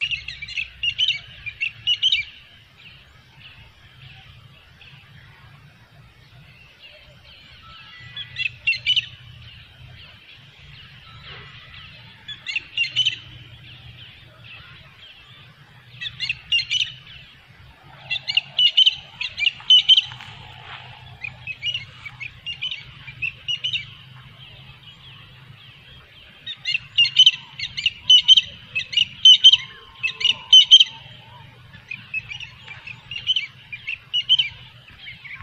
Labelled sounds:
Shelley's Francolin (Scleroptila shelleyi)
- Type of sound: flight call
- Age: adult
- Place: Mandegee farm, oloitoktok, Kenya
- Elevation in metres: 1500
- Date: 2021-01-27 18:56
- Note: two groups responding to each other in open fields